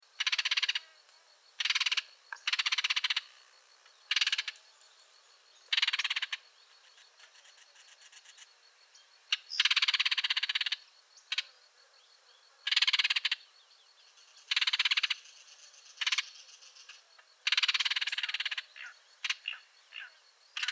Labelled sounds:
Hooded Oriole (Icterus cucullatus)
- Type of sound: rattle
- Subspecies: nelsoni
- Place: Leslie Canyon National Wildlife Refuge, Cochise County, Arizona, United States
- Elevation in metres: 1400
- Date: 2020-08-23 08:48